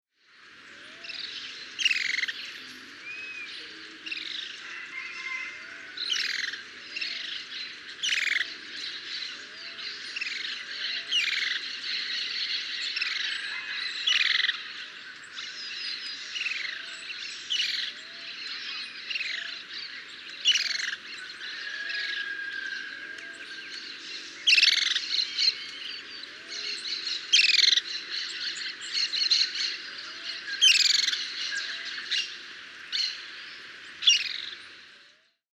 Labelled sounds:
Streak-headed Woodcreeper (Lepidocolaptes souleyetii)
- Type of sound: call
- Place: Guacimo road north of Tarcoles river, Puntarenas, Costa Rica
- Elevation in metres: 10
- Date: 2010-03-24 06:40